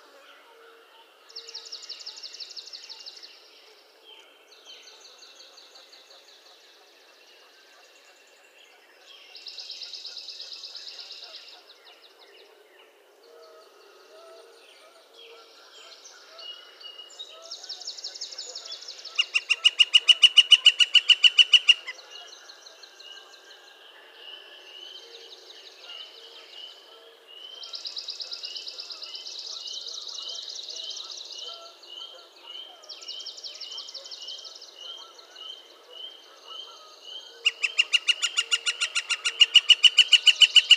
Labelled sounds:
Northern Flicker (Colaptes auratus)